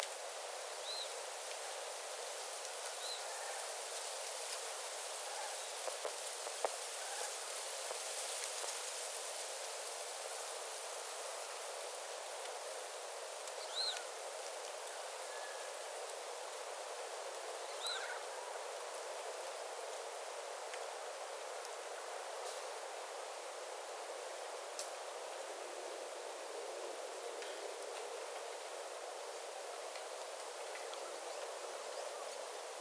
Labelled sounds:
Wood Duck (Aix sponsa)
- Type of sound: Whip, call
- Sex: male
- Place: Bernards (near Basking Ridge), Somerset County, New Jersey, United States
- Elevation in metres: 70
- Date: 2021-03-05 10:00
- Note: Passaic River